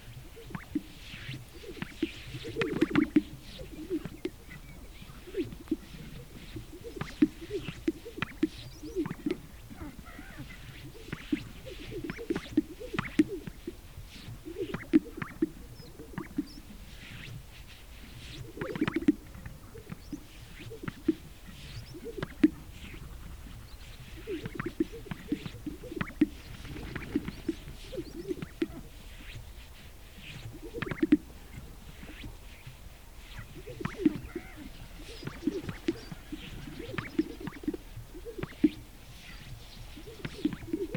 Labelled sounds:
Sage Grouse (Centrocercus urophasianus)
- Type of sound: song